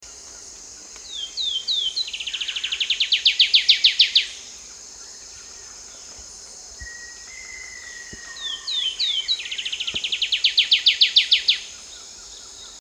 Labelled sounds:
Buff-rumped Warbler (Myiothlypis fulvicauda)
- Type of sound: song
- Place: Ramal do Noca, Rio Branco, Acre, Brazil
- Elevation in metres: 200
- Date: 2018-08-08 08:00